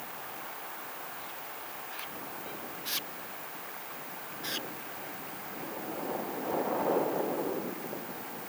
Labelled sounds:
Common Snipe (Gallinago gallinago)
- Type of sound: flight call
- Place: Gif-sur-Yvette, Essonne, Île-de-France, France
- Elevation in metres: 70
- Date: 2020-03-01 19:00